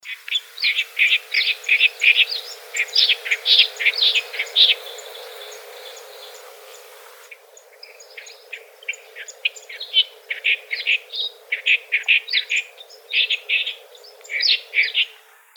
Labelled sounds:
Clamorous Reed Warbler (Acrocephalus stentoreus)
- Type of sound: call, song
- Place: Divar island(Divadi), North Goa, Goa, India
- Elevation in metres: 0
- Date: 2014-08-03 12:30